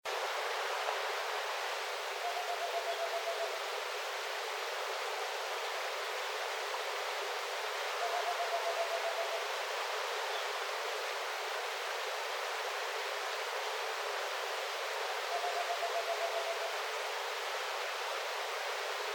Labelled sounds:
White-throated Screech Owl (Megascops albogularis)
- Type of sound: song
- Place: Quebrada Lanchal, Cajamarca dept., Peru
- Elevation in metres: 3200
- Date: 1998-08-05 18:30
- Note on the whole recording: Natural song from an unseen individual in humid temperate forest